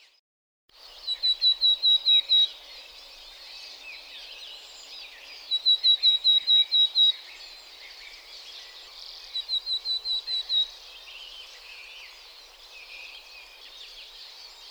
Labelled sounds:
Willow Tit (Poecile montanus)
- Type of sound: song